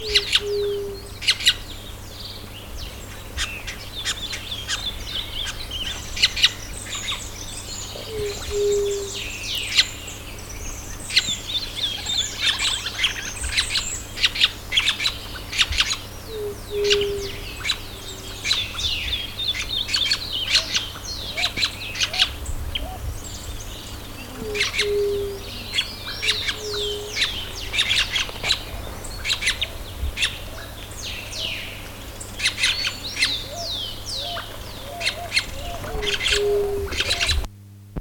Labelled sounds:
White-fronted Woodpecker (Melanerpes cactorum)
- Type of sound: call
- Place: Tambo, near Comarapa, Santa Cruz, Bolivia
- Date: 2003-02-20 12:55
- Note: Perch height 8 m. Distance to mike: 15 m. alarm calling by group of five individuals close to nest hole. Habitat: Dry forest, Scrub. Ref: BOL01A018